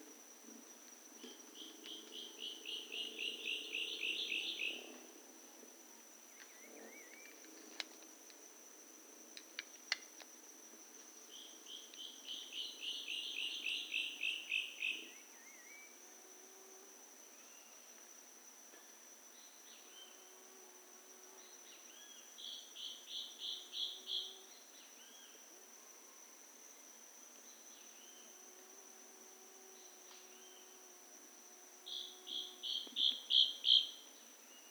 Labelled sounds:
Black-billed Scythebill (Campylorhamphus falcularius)
- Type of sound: song